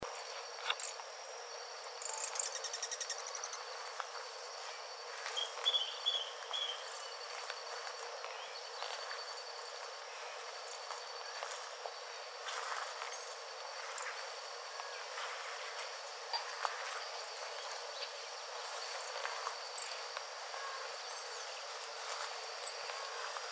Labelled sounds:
Ochre-collared Piculet (Picumnus temminckii)
- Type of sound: call, song
- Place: Brazil Parque Estadual Intervales, SP, Brazil
- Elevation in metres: 850
- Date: 2011-02-15 14:20